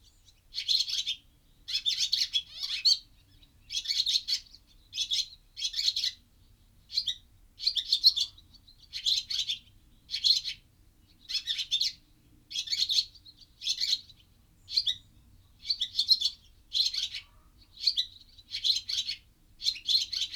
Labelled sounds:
Barn Swallow (Hirundo rustica)
- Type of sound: song